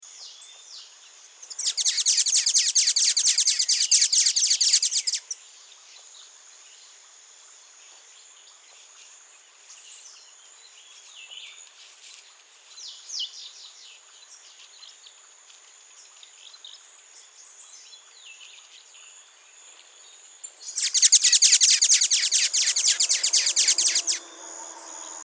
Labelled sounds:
Buff-bellied Tanager (Thlypopsis inornata)
- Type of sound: song
- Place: Las Juntas, Cajamarca, Peru
- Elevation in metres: 600
- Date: 2010-01-06 09:00